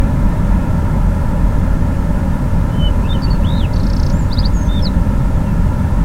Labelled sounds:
Common Redstart (Phoenicurus phoenicurus)
- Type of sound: imitation, song
- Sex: male
- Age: adult
- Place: Bellinzona, Bellinzona, Ticino, Switzerland
- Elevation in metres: 220
- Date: 2022-04-09 03:07
- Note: Imitates an Eurasian wren (Troglodytes troglodytes)